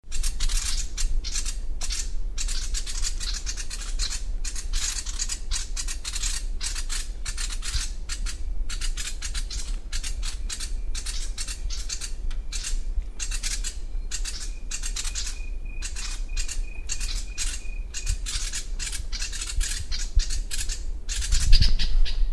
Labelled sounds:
Sepia-brown Wren (Cinnycerthia olivascens)
- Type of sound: call
- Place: Mindo, Pichincha, Ecuador
- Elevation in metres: 1500
- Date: 2006-06-11 7:00